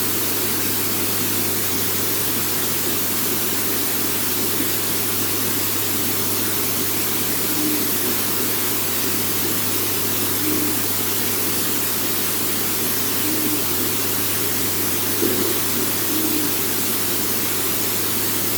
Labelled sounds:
Long-eared Owl (Asio otus)
- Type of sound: song
- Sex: male
- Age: adult
- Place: Straumsbukta SNI, Norway
- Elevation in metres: 10
- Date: 2023-02-19 04:00
- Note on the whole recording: Overnight recording in urban area/fields/plantation, a few minutes of song during a whole night of recording. Boreal/Tengmalms owl also in the area. -2C and clear skies, no wind